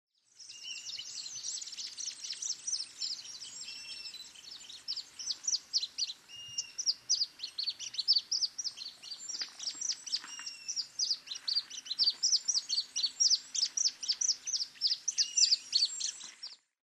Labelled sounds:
Glossy Flowerpiercer (Diglossa lafresnayii)
- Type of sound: song
- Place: Parque Nacional Natural Chingaza, Cundinamarca, Colombia
- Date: 2021-11-25 07:30